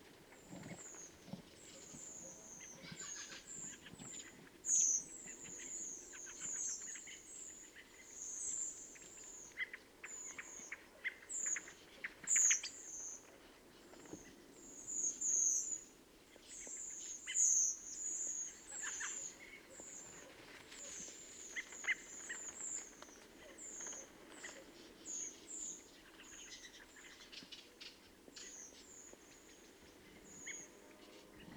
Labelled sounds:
Fieldfare (Turdus pilaris)
- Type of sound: flight call